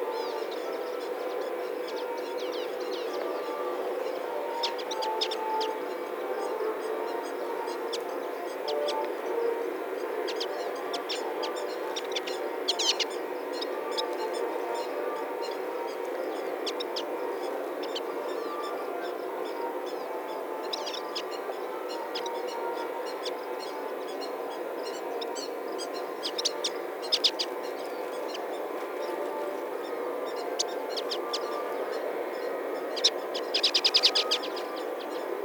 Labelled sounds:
Crimson-rumped Waxbill (Estrilda rhodopyga)
- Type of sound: call